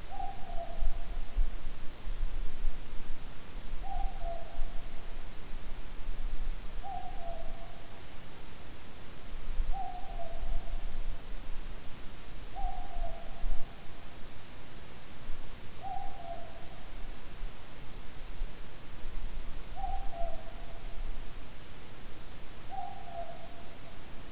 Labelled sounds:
Australian Boobook (Ninox boobook)
- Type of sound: song